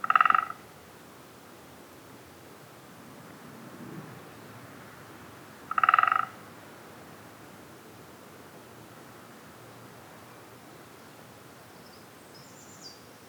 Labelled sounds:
Great Spotted Woodpecker (Dendrocopos major)
- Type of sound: drumming